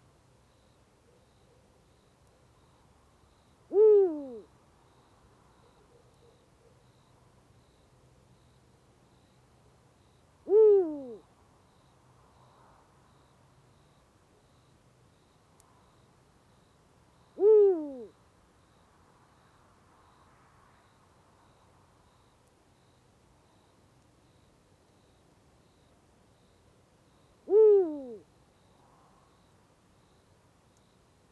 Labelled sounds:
Eurasian Eagle-Owl (Bubo bubo)
- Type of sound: song